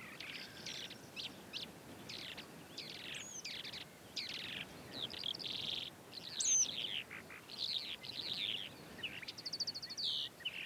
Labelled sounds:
Calandra Lark (Melanocorypha calandra)